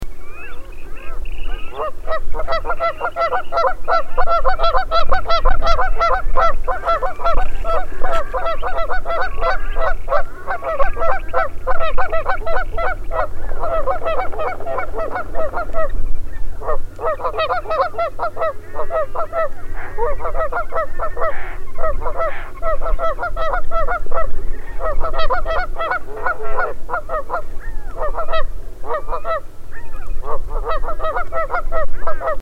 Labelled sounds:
Canada Goose (Branta canadensis)
- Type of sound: call
- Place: Quill Lakes, Road 640, SK, Canada
- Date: 2013-05-16 15:13